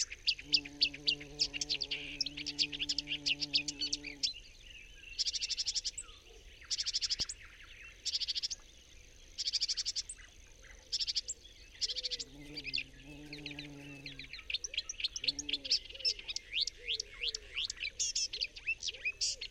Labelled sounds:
Marsh Warbler (Acrocephalus palustris)
- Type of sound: song